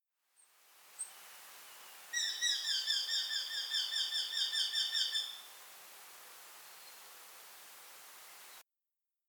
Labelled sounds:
Eurasian Hobby (Falco subbuteo)
- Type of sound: song
- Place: Amersfoort, Amersfoort, Utrecht, Netherlands
- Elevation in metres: 30
- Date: 2019-07-13 06:35
- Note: on night recording, several times, e.g. 6.28 a.m. and 6.35 a.m